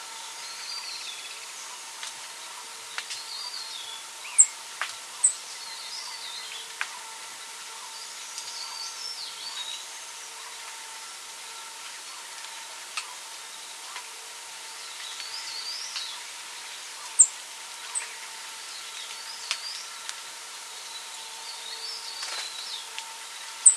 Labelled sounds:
Siberian Thrush (Geokichla sibirica)
- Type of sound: call